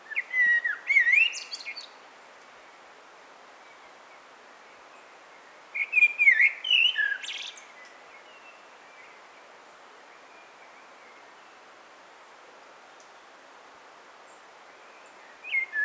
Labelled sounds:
Common Blackbird (Turdus merula)
- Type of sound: song